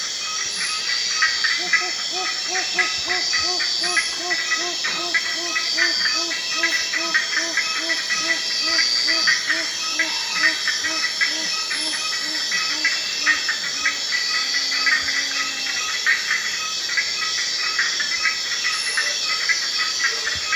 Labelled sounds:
Rufescent Tiger Heron (Tigrisoma lineatum)
- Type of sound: song
- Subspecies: lineatum
- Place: Sani lodge, Napo, Ecuador
- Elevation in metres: 220
- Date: 2012-04-02 05:21
- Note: song before dawn